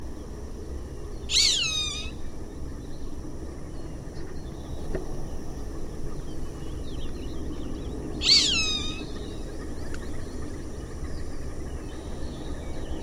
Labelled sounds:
Roadside Hawk (Rupornis magnirostris)
- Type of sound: song
- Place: Minatitlán, Minatitlán, Veracruz, Mexico
- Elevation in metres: 10
- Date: 2015-07-14 19:00
- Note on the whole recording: adult bird